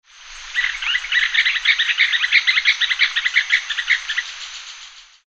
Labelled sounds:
Yellow Tyrannulet (Capsiempis flaveola)
- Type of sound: song
- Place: Yacutinga Lodge, Andresito, Misiones, Argentina
- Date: 2003-03-21